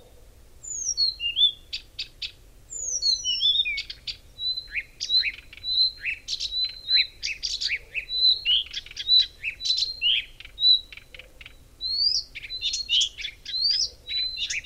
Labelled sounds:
Blyth's Reed Warbler (Acrocephalus dumetorum)